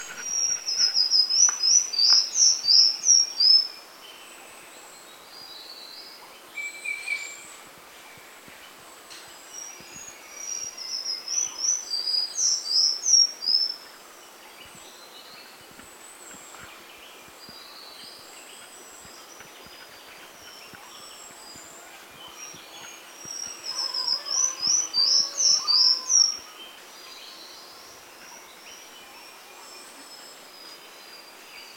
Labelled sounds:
White-gorgeted Flycatcher (Anthipes monileger)
- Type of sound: song
- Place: Below Bompu Camp, Eaglenest at 1800 meters, India
- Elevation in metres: 1900
- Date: 2017-03-04 06:30